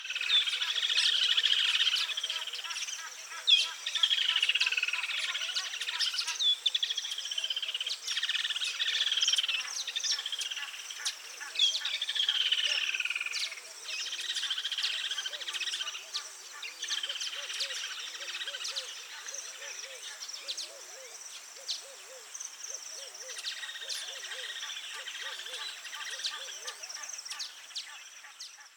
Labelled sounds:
Woodland Kingfisher (Halcyon senegalensis)
- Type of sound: song
- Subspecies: senegalensis
- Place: Réserve de faune de Ndiael, Saint-Louis, Senegal
- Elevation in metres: 0
- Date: 2019-11-03 07:30
- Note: Presumed pair calling excitedly